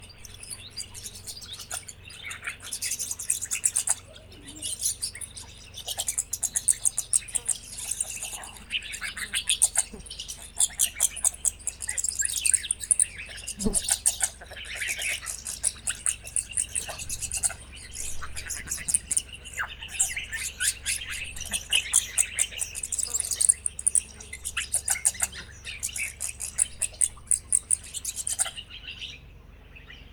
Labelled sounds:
Rosy Starling (Pastor roseus)
- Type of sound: song
- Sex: female, male
- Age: adult
- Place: Valensole, Alpes-de-Haute-Provence, Provence-Alpes-Côte d'Azur, France
- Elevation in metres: 600
- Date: 2020-06-16 10:30